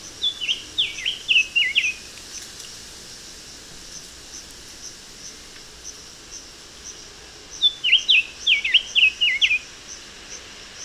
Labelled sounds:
Rose-throated Tanager (Piranga roseogularis)
- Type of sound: song
- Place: Chemuyil predio el venado Tulum, Quintana Roo, Mexico
- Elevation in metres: 10
- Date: 2019-05-03 08:30